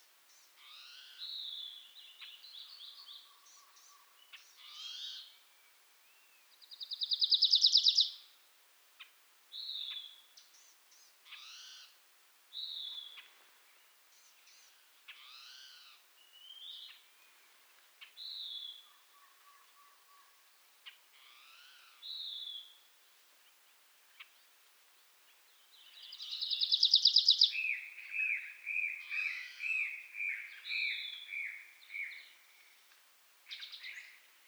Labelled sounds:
Grace's Warbler (Setophaga graciae)